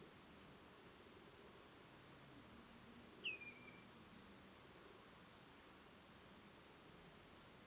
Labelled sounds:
Common Redshank (Tringa totanus)
- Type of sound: flight call, nocturnal flight call
- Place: Oldenburg, Niedersachsen, Germany
- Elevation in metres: 10
- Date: 2021-04-09 21:44